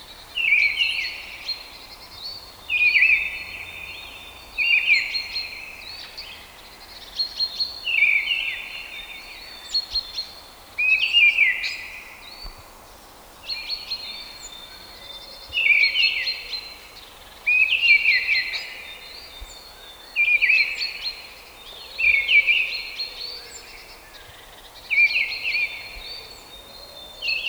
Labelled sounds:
Mistle Thrush (Turdus viscivorus)
- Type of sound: song